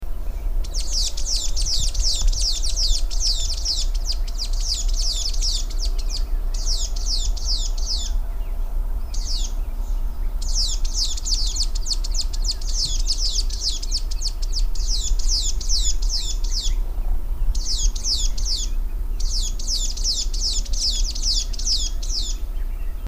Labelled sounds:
Chubb's Cisticola (Cisticola chubbi)
- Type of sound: call
- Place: Ngo-Ketunjia, Northwest, Cameroon
- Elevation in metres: 2462
- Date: 2012-11-19 17:30